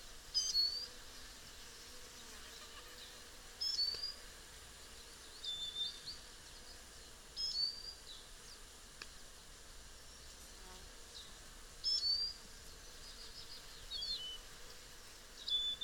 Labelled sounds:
Lesser Goldfinch (Spinus psaltria)
- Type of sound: call